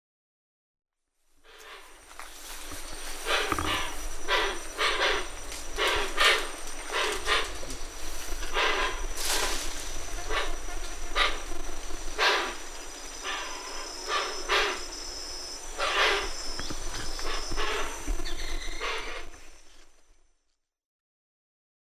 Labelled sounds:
Hoatzin (Opisthocomus hoazin)
- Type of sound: alarm call
- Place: Xapuri, Acre, Brazil
- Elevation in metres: 220
- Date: 2013-06-22 11:30